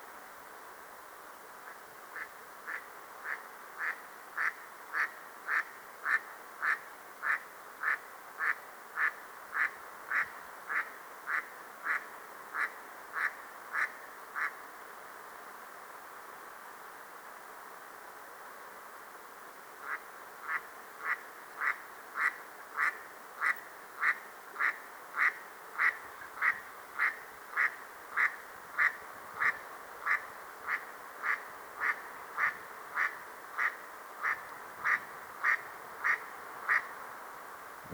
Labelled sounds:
Mallard (Anas platyrhynchos)
- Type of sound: flight call, nocturnal flight call
- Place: Observatoire pincipal du Banc des Oiseaux (near Merville-Franceville-Plage), Calvados, Normandie, France
- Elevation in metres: 10
- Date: 2023-04-07 02:46